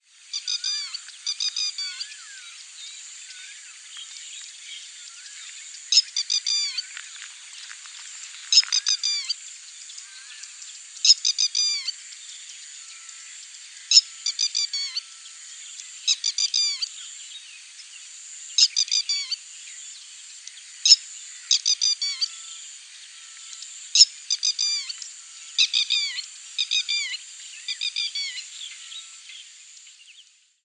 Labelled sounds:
Red-wattled Lapwing (Vanellus indicus)
- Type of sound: song
- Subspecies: atronuchalis
- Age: adult
- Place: Neo Tiew Lane, Singapore
- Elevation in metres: 10
- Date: 2020-12-27 08:30